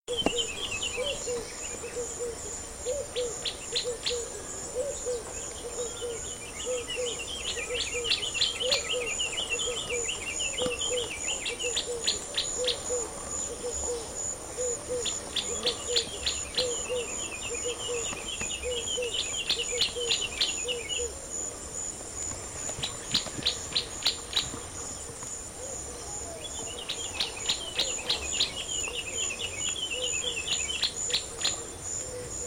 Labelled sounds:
Grey Longbill (Macrosphenus concolor)
- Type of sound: song
- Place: Odumase Abrafo, Twifo, Central, Ghana
- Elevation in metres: 130
- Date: 2018-03-24 08:30